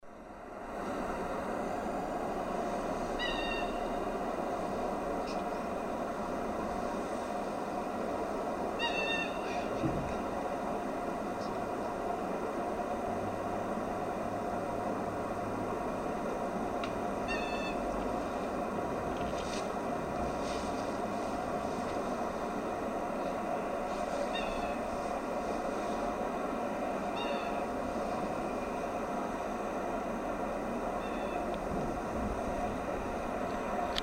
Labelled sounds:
Eurasian Coot (Fulica atra)
- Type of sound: flight call
- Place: Plaiaundi, Irun, Gipuzkoa, Euskadi, Spain
- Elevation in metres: 0
- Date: 2019-03-22 22:17